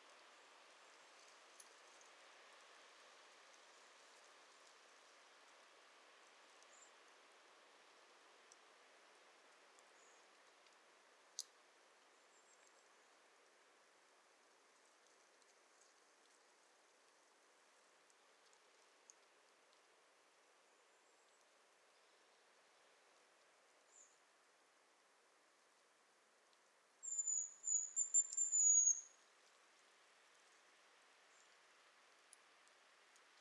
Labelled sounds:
Hazel Grouse (Tetrastes bonasia)
- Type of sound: song